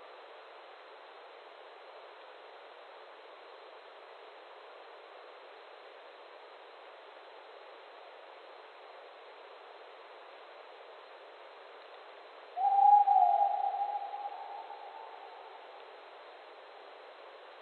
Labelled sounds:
Tawny Owl (Strix aluco)
- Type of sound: song